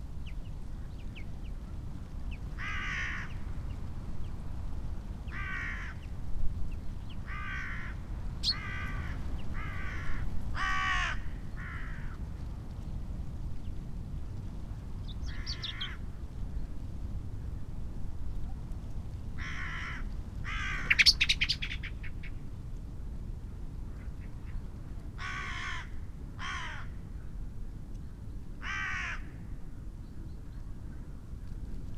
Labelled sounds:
Carrion Crow (Corvus corone)